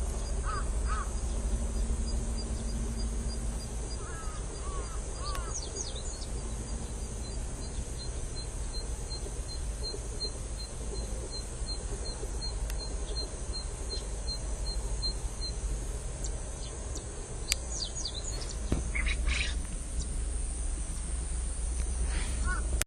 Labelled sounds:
Japanese Quail (Coturnix japonica)
- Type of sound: song